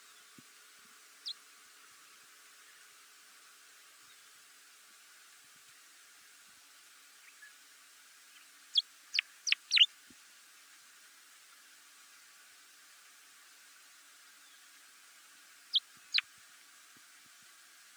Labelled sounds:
Cape Bunting (Emberiza capensis)